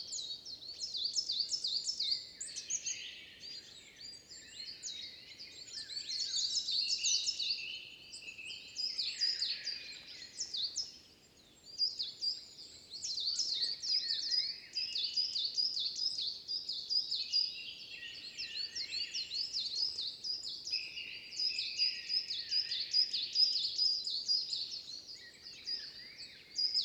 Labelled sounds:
Coal Tit (Periparus ater)
- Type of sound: song